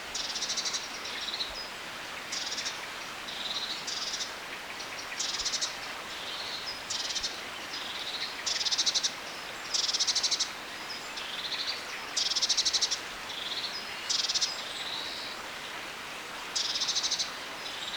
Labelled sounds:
African Blue Tit (Cyanistes teneriffae)